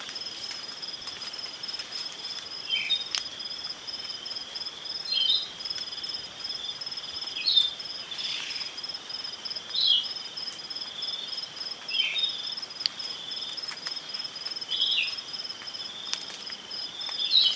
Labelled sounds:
Andean Solitaire (Myadestes ralloides)
- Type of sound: song